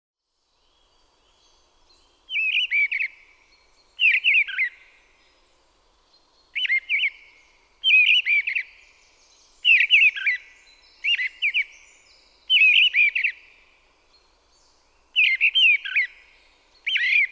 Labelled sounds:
Mistle Thrush (Turdus viscivorus)
- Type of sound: song
- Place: Bierbeek, Vlaams-Brabant, Vlaanderen, Belgium
- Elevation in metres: 110
- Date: 2021-02-04 09:00